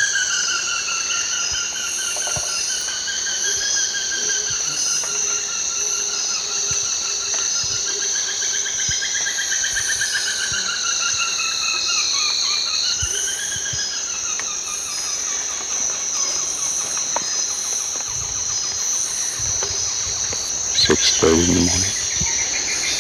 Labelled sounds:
Elegant Woodcreeper (Xiphorhynchus elegans)